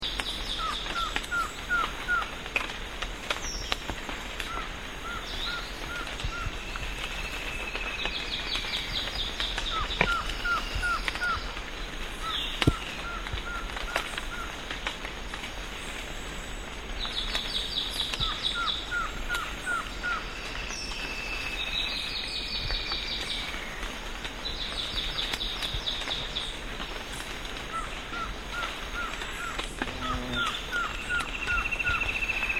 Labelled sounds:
White-shouldered Antshrike (Thamnophilus aethiops)
- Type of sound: song
- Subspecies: punctuliger
- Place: Andrew's Camp, Noel Kempff Mercado NP, Santa Cruz, Bolivia
- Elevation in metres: 200
- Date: 1993-04-09 6:40